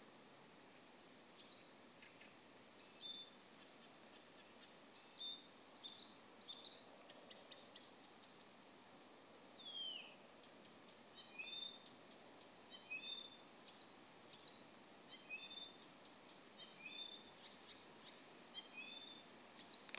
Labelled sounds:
Blyth's Reed Warbler (Acrocephalus dumetorum)
- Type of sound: song